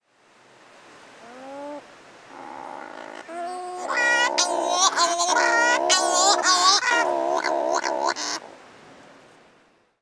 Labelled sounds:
Cory's Shearwater (Calonectris borealis)
- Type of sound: call
- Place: Povoação, São Miguel, Açores, Portugal
- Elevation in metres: 1
- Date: 2015-07-06 23:00
- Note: Calling from a hole right under the cliff